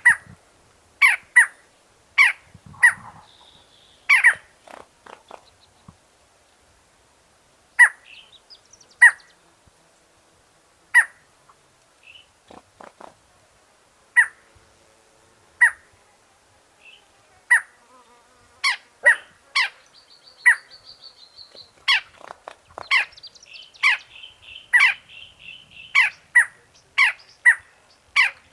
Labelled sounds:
Black-throated Barbet (Tricholaema melanocephala)
- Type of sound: call